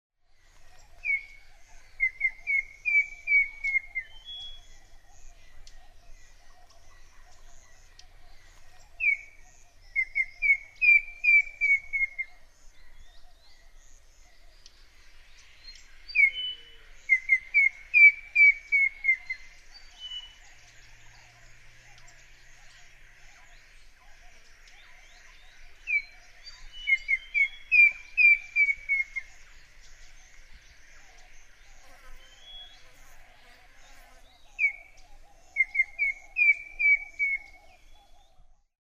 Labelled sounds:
Blue-breasted Kingfisher (Halcyon malimbica)